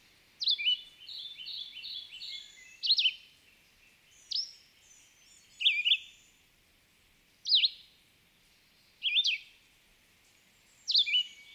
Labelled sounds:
Red-eyed Vireo (Vireo olivaceus)
- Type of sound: song